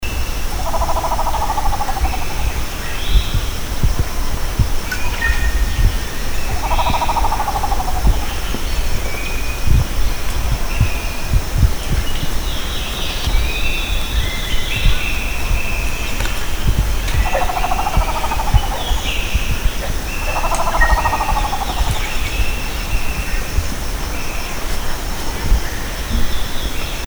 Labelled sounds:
Grey Peacock-Pheasant (Polyplectron bicalcaratum)
- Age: adult
- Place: Nganglam, Samdrup Jongkhar, Bhutan
- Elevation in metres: 550
- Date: 2019-02-22 07:00